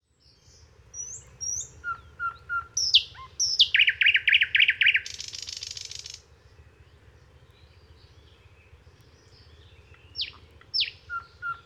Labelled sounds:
Thrush Nightingale (Luscinia luscinia)
- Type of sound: song
- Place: Sollerup, Faaborg-Midtfyn Municipality, Region of Southern Denmark, Denmark
- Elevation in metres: 30
- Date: 2021-06-07 22:00